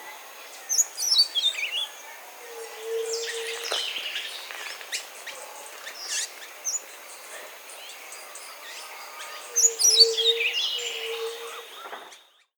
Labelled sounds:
Buff-throated Saltator (Saltator maximus)
- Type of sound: song
- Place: Mana Dulce, Cundinamarca, Colombia
- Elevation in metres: 380
- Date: 2020-05-16 07:30